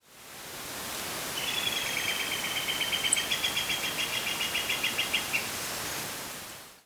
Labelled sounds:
Iberian Green Woodpecker (Picus sharpei)
- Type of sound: call
- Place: Tanoeiro, Castro Marim, Faro, Portugal
- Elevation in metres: 80
- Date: 2020-02-17 17:48
- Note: Recorder left to record in the garden. Recorder: Zoom H1n. Windscreen: Zoom WSU-1 Editing: Audacity (High-pass filter 1500Hz/6dB, sound normalized to -3dB)